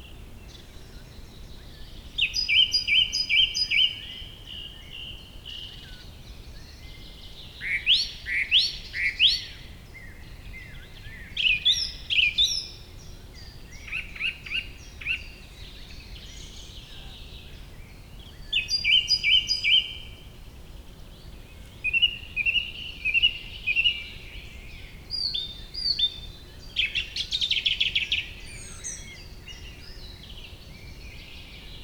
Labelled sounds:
Song Thrush (Turdus philomelos)
- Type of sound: song